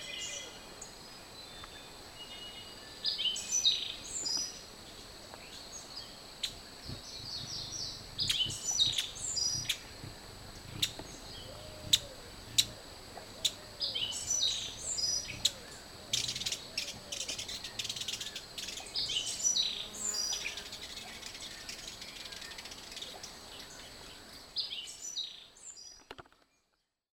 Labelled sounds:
Black-headed Nightingale-Thrush (Catharus mexicanus)
- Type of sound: song